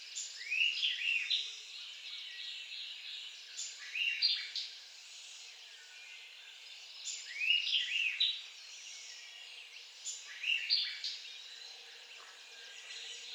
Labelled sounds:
White-eyed Vireo (Vireo griseus)
- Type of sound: dawn song